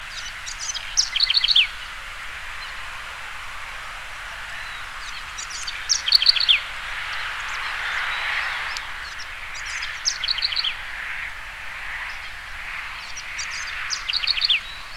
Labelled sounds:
House Wren (Troglodytes aedon)
- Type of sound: song
- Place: Petrolina area, Pernambuco, Brazil
- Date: 2004-01-27 08:00
- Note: ID certainty 100%. (Archiv. tape 302 side B track 37 seq. A)